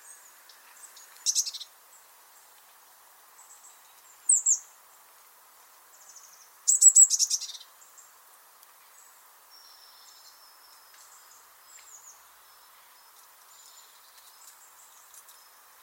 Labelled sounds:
Eurasian Blue Tit (Cyanistes caeruleus)
- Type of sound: call
- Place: Dommeilplantsoen, near Genneper Parken, Eindhoven, Noord-Brabant, Netherlands
- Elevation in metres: 20
- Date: 2021-09-22 12:02